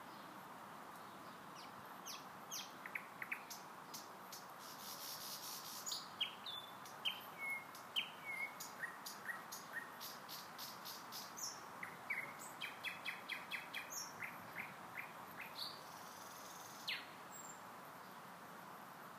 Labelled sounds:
Thrush Nightingale (Luscinia luscinia)
- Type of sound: song